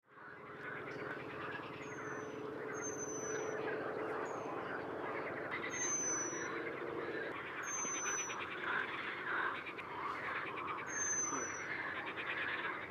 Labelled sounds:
Black-headed Penduline Tit (Remiz macronyx)
- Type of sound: call
- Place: Sari, Mazandaran Province, Iran
- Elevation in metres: 40
- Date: 2017-04-17 09:03